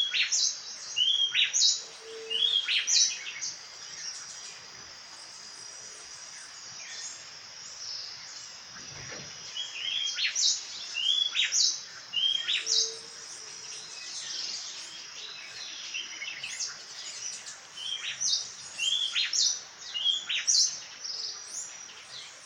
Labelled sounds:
Bay Wren (Cantorchilus nigricapillus)
- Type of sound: song